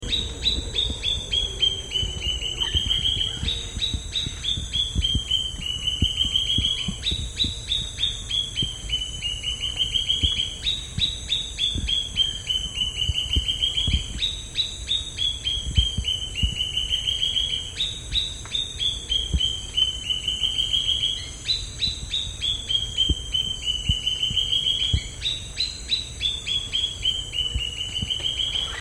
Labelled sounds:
Scaly-throated Leaftosser (Sclerurus guatemalensis)
- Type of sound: song
- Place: Pipeline Road, Colon, Panama
- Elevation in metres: 100
- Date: 2007-07-25 8:30